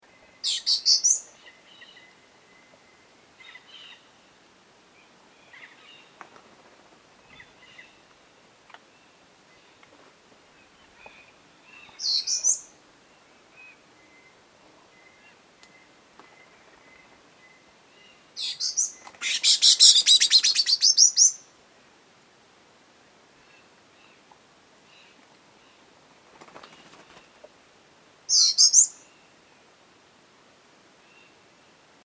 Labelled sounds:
Hooded Mountain Tanager (Buthraupis montana)
- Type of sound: call
- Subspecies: cucullata
- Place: Tapichalaca NR, Zamora Chinchipe, Ecuador
- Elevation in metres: 2600
- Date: 2018-03-30